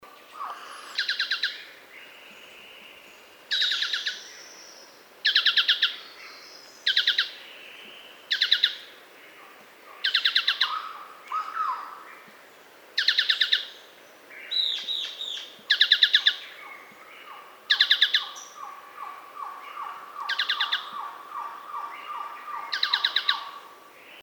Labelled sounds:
Mouse-colored Tapaculo (Scytalopus speluncae)
- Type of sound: call
- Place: Parque Estadual Intervales. Barra Grande, Brazil
- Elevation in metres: 800
- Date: 2003-10-30 08:26